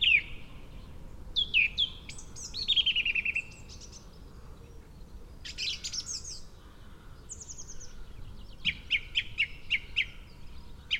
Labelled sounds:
Song Thrush (Turdus philomelos)
- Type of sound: song